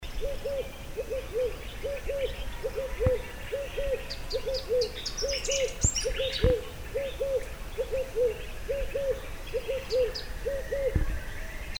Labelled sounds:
Red-eyed Dove (Streptopelia semitorquata)
- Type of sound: song
- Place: Coagri, Quinhámel, Biombo, Guinea-Bissau
- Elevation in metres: 10
- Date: 2019-03-09